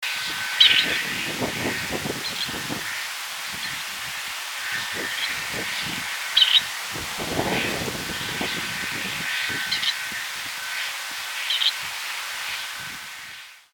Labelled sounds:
Grey Partridge (Perdix perdix)
- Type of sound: call
- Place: Sandwich Bay, Kent, United Kingdom
- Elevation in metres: 1
- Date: 2009-11-08
- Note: Poor recording into gusty wind and recorded on a golf course with the noise of a ride on mower nearby